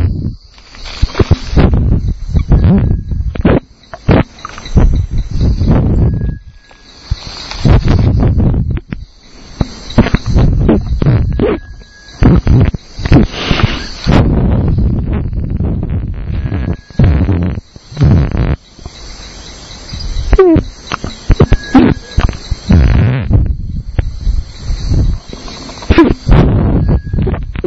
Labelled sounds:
Cinereous Tinamou (Crypturellus cinereus)